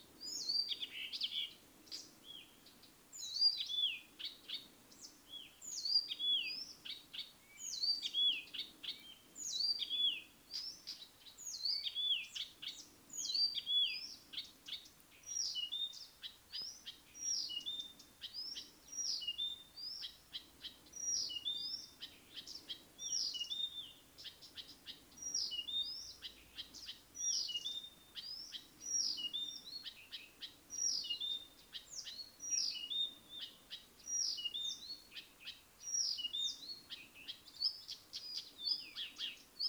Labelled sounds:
Blyth's Reed Warbler (Acrocephalus dumetorum)
- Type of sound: song